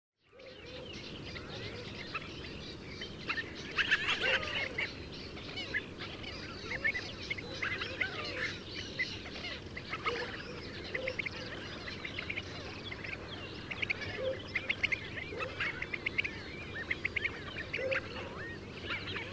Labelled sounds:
Common Pochard (Aythya ferina)
- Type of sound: call
- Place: Scherpenisse, Tholen, Zeeland, Netherlands
- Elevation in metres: 0
- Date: 2019-05-23 09:00
- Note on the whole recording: Calls of a group of mainly males and a few females